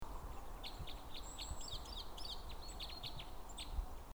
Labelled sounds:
Red Crossbill (Loxia curvirostra)
- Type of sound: call, song
- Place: Great Britain, Northamptonshire, England, United Kingdom
- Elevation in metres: 80
- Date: 2021-01-03 08:00